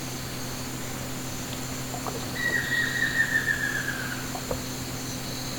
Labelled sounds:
Buff-throated Woodcreeper (Xiphorhynchus guttatus)
- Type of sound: song
- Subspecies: guttatoides
- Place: La Selva Lodge, Sucumbios/Napo, Ecuador
- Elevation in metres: 230
- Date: 1991-02-12